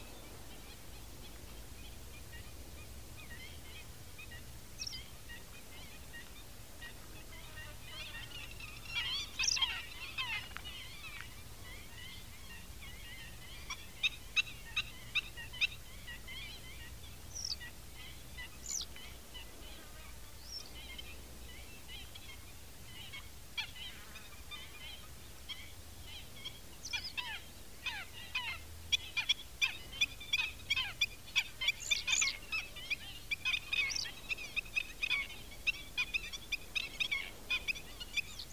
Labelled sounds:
Western Yellow Wagtail (Motacilla flava)
- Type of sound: song